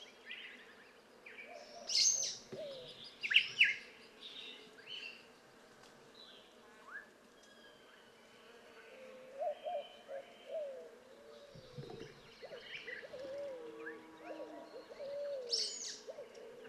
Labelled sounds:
Red-billed Pigeon (Patagioenas flavirostris)
- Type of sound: song